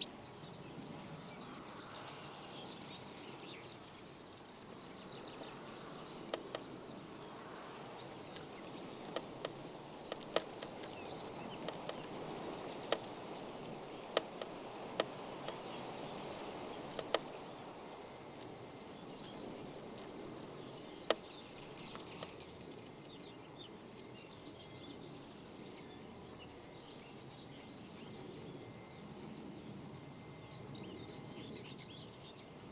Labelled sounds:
Red-backed Shrike (Lanius collurio)